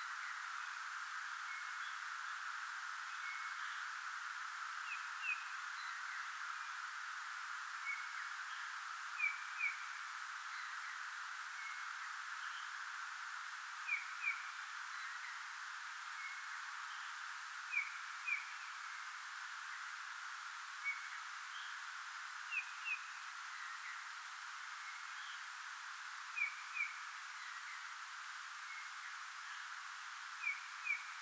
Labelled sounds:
Eurasian Bullfinch (Pyrrhula pyrrhula)